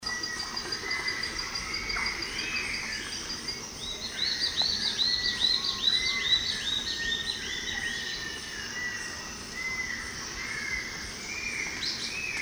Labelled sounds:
Spot-backed Antbird (Hylophylax naevius)
- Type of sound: call, song
- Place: Reserva Extrativista Alto Juruá. Lago Acuriá, Brazil
- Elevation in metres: 220
- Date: 1999-09-25 06:15
- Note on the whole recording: várzea forest - 2 birds (pair?)